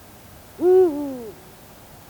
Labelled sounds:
Eurasian Eagle-Owl (Bubo bubo)
- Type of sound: song
- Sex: male
- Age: adult
- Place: Besançon, Doubs, Bourgogne-Franche-Comté, France
- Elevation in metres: 300
- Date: 2020-11-24 00:00